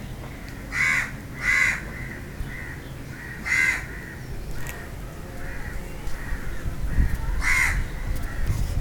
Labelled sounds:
House Crow (Corvus splendens)
- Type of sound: call
- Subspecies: protegatus
- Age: adult
- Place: Palaiyoothu, Trincomalee, Eastern Province, Sri Lanka
- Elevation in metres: 20
- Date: 2021-10-18 17:28